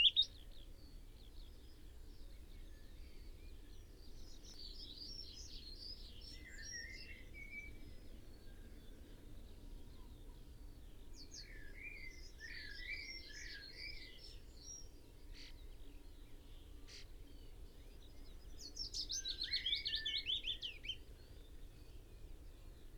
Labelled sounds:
Willow Warbler (Phylloscopus trochilus)
- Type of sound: song